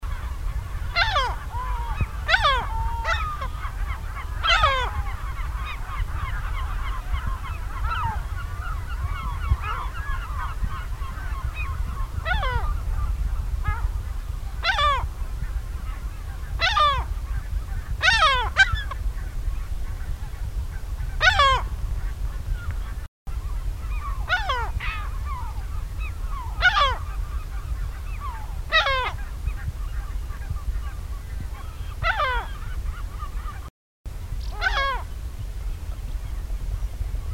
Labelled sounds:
Lesser Black-backed Gull (Larus fuscus)
- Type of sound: call
- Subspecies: intermedius
- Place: Hallands Väderö, Sweden
- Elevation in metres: 10
- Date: 2019-05-22 10:55